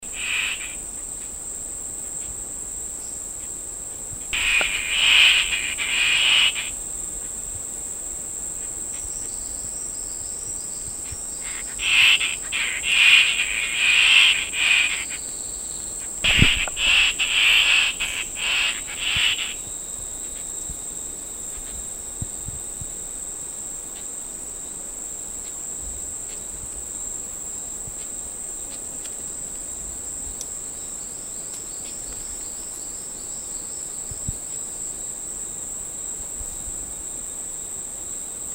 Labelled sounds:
Fluffy-backed Tit-Babbler (Macronus ptilosus)
- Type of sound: call
- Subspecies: reclusus
- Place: Kinabatangan Jungle Camp, Lower Kinabatangan River, Sabah, Borneo, Malaysia
- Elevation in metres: 150
- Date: 2009-08-06
- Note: Two birds came close after some playback and hopped around us quite close